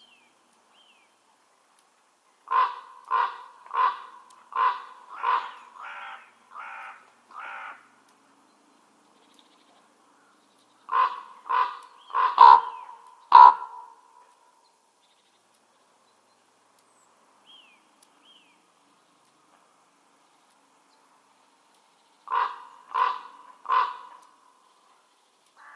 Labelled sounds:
Northern Raven (Corvus corax)
- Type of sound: call